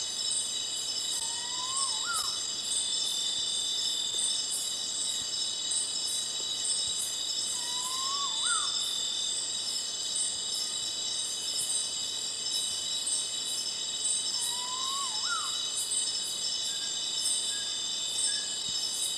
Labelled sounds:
Gould's Frogmouth (Batrachostomus stellatus)
- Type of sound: song
- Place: Jelebu District (near Simpang Pertang), Negeri Sembilan, Malaysia
- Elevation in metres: 130
- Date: 1986-02-06 03:30
- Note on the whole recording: One high in trees in of tall, secondary forest close to access road. Presumably male